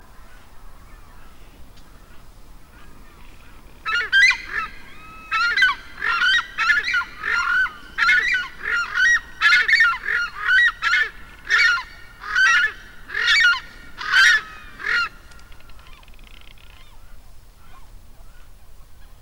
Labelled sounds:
Southern Screamer (Chauna torquata)
- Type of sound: call
- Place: Taim area, Rio Grande do Sul, Brazil
- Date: 2005-08-07 13:00
- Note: ID certainty 100%. (Archiv. tape 381 side B track 39 seq. A)